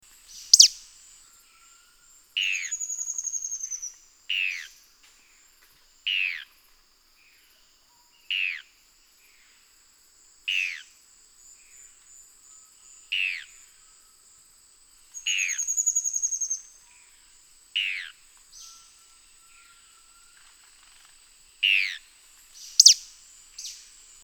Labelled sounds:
Dusky-throated Antshrike (Thamnomanes ardesiacus)
- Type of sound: call
- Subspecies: ardesiacus
- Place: Yasuní Research Station, Parque Nacional Yasuní, Orellana, Ecuador
- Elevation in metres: 250
- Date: 2011-01-07 10:20
- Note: two call types from a male bird